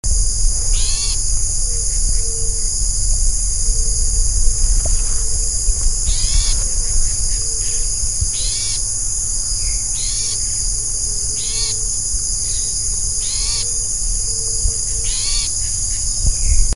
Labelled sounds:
House Wren (Troglodytes aedon)
- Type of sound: call
- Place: PROCOSARA, PN San Rafael, Paraguay
- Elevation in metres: 300
- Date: 2007-03-22
- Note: strange call like Polioptila